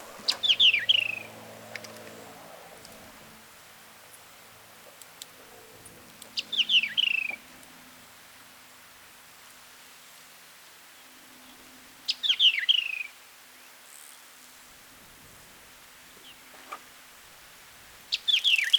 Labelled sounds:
White-eyed Vireo (Vireo griseus)
- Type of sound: song
- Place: St Sebastian River Preserve, Indian River County, Florida, United States
- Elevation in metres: 10
- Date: 2017-03-12 14:30
- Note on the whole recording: The bird was perched in the scrub edge behind a dry grassy field